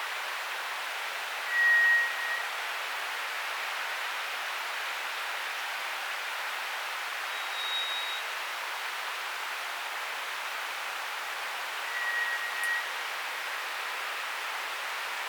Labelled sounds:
White's Thrush (Zoothera aurea)
- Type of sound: song